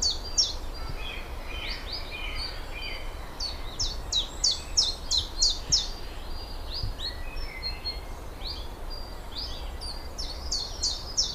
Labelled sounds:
Common Chiffchaff (Phylloscopus collybita)
- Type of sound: calls of 2 birds and song of male